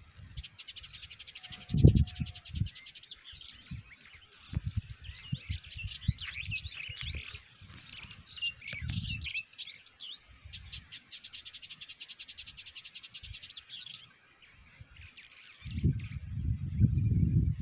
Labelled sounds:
Village Indigobird (Vidua chalybeata)